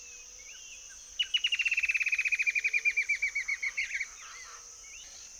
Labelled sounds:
Straight-billed Woodcreeper (Dendroplex picus)
- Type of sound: song
- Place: San Ramon (near San Ramón), Mamore, Beni Department, Bolivia
- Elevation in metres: 140
- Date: 2023-02-11 6:25